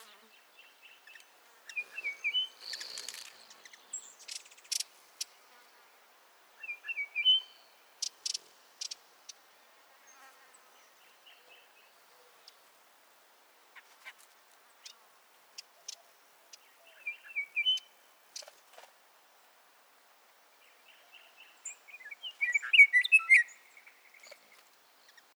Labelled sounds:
Scott's Oriole (Icterus parisorum)